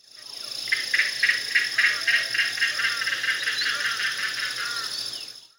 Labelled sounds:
Australasian Darter (Anhinga novaehollandiae)
- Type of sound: call
- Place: Kakadu National Park (near Kakadu), Northern Territory, Australia
- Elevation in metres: 20
- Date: 2012-09-20 07:30